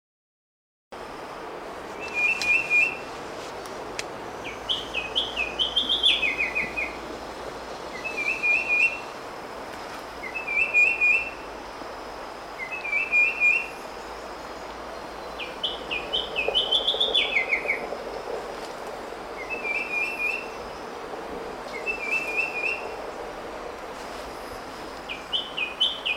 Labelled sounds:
Mountain Mouse-warbler (Origma robusta)
- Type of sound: song